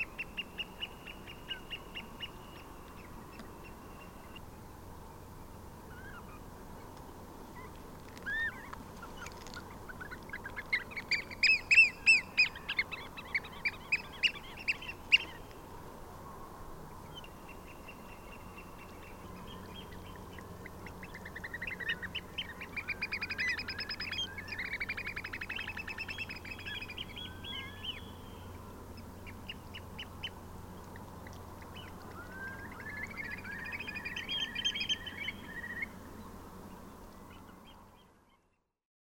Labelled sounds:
Eurasian Oystercatcher (Haematopus ostralegus)
- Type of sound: call